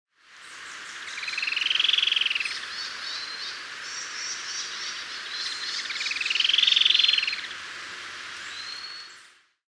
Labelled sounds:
Olivaceous Woodcreeper (Sittasomus griseicapillus)
- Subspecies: sylvioides